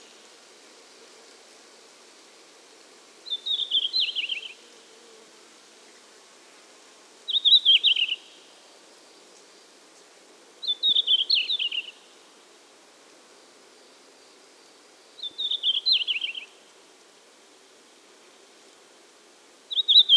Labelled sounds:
Red-flanked Bluetail (Tarsiger cyanurus)
- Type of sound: song